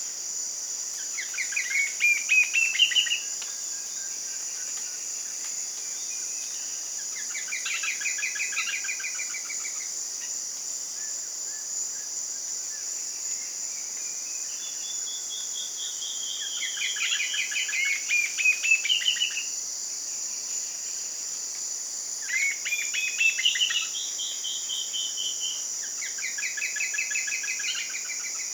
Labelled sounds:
Dusky Antbird (Cercomacroides tyrannina)
- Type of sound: duet, song
- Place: Pueblo Nuevo, Mitú, Colombia
- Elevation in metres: 200
- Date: 2023-03-07 6:30